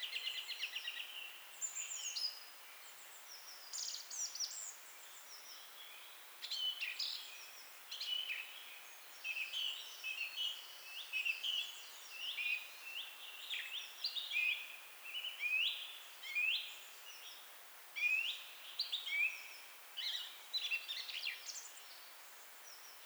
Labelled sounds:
Song Thrush (Turdus philomelos)
- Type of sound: song